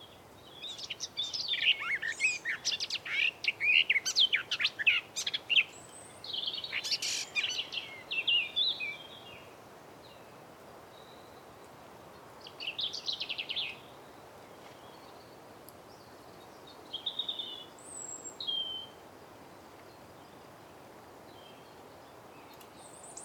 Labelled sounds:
Garden Warbler (Sylvia borin)
- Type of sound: song